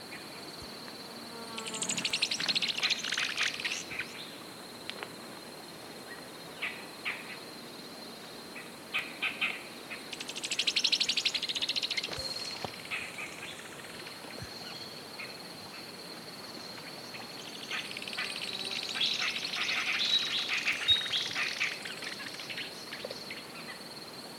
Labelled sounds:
Tepui Brushfinch (Atlapetes personatus)
- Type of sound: call, interaction calls
- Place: Upper escalera, Bolivar 1000 -, Venezuela
- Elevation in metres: 1400
- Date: 2002-07-27 06:00